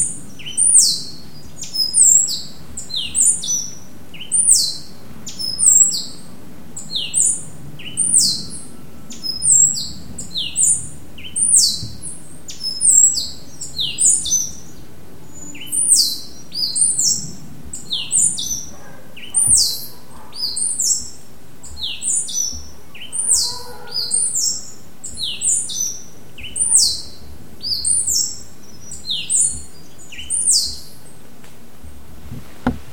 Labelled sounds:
Grey-browed Brushfinch (Arremon assimilis)
- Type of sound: song